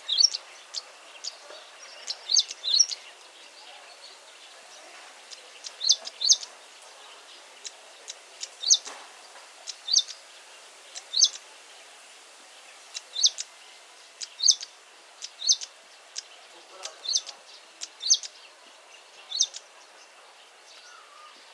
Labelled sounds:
Ashy Prinia (Prinia socialis)
- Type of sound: song